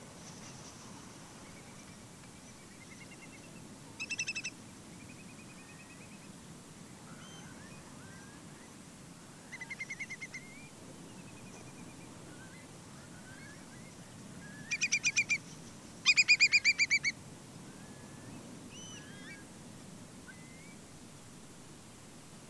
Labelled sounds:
Eurasian Whimbrel (Numenius phaeopus)
- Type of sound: nocturnal flight call
- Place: Coddstown, Wexford, County Wexford, Ireland
- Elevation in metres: 0
- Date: 2022-04-28 00:00